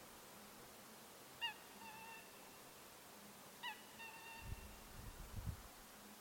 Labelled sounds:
Eurasian Coot (Fulica atra)
- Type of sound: flight call, nocturnal flight call
- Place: Bidasoaldea (near Hondarribia), Gipuzkoa, Euskadi, Spain
- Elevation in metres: 10
- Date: 2021-04-17 23:30